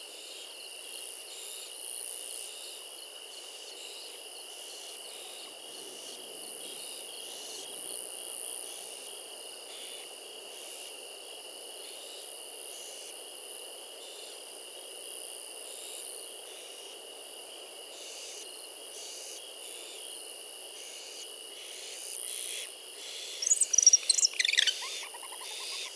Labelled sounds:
American Barn Owl (Tyto furcata)